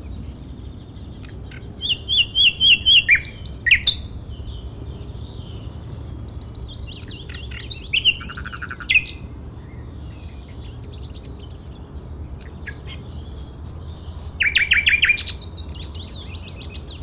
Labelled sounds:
Common Nightingale (Luscinia megarhynchos)
- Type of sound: song